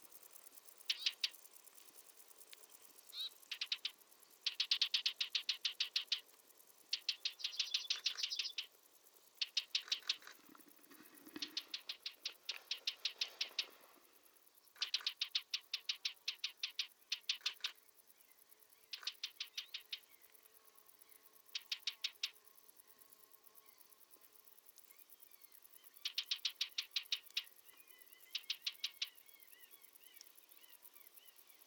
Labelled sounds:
Barred Warbler (Curruca nisoria)
- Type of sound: begging call